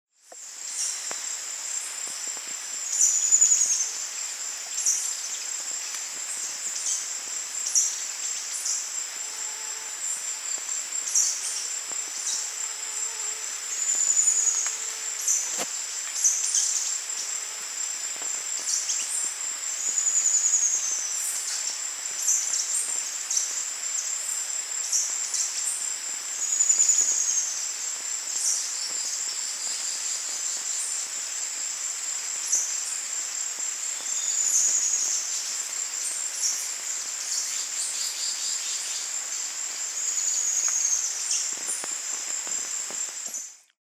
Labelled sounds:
Rufous-backed Stipplethroat (Epinecrophylla haematonota)
- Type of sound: call, song
- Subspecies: haematonota
- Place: Rio Yuracyacu E of Santa Cruz, Loreto, Peru
- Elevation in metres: 170
- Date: 2016-06-08 10:30
- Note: Natural songs from unseen birds (different individuals from those in XC338201) about 2m up in understory of varillal-like forest near opening. This locality is nearly topotypical for the name "haematonota."